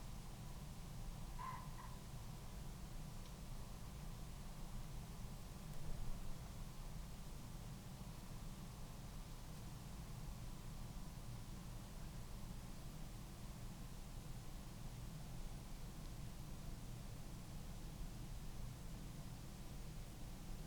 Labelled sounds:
Tawny Owl (Strix aluco)